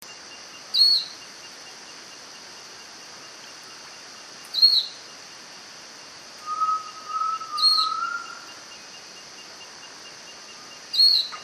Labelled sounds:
Rufous Casiornis (Casiornis rufus)
- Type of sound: call
- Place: Porto Estrela, Mato Grosso, Brazil
- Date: 2016-10-21 16:00